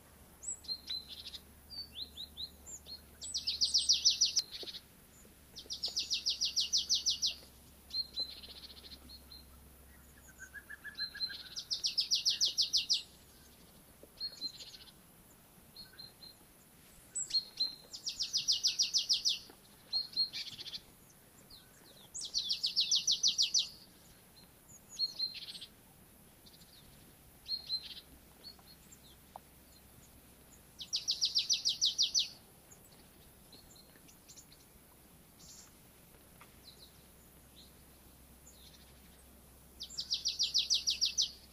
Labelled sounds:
Marsh Tit (Poecile palustris)
- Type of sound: song